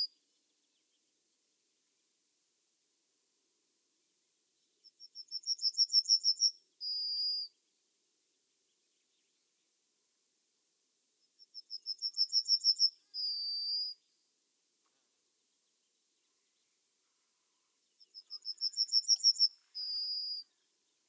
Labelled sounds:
Yellowhammer (Emberiza citrinella)
- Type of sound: song